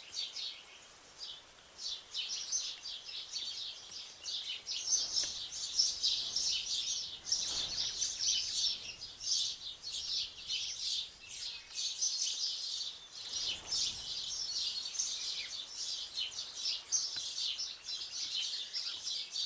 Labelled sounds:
House Sparrow (Passer domesticus)